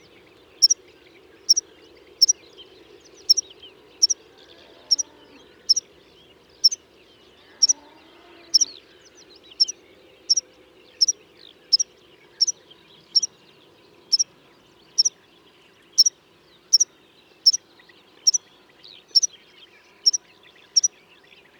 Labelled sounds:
Meadow Pipit (Anthus pratensis)
- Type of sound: alarm call
- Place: Penderi, Valles pagasts, Latvia
- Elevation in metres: 50
- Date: 2006-07-08 06:43